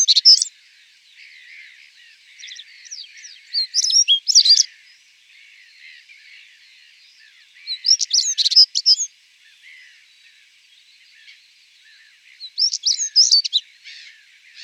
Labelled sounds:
European Stonechat (Saxicola rubicola)
- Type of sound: song